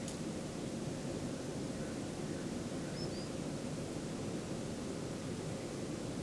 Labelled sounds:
Common Sandpiper (Actitis hypoleucos)
- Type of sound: nocturnal flight call
- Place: Moeskroen, Henegouwen, Waals Gewest, Belgium
- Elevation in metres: 30
- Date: 2020-05-10 02:12